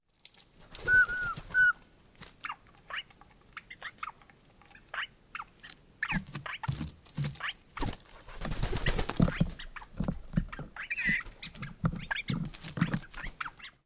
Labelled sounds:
Siberian Jay (Perisoreus infaustus)
- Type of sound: call
- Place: Stor-Bränntjärnmyran, Vindeln Municipality, Västerbottens län, Sweden
- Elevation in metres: 220
- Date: 2020-11-11 11:00
- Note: Excerpt from unattended three day recording session at a feeding site in old-growth coniferous forest. Interactions among birds (most likely a family group) during search for food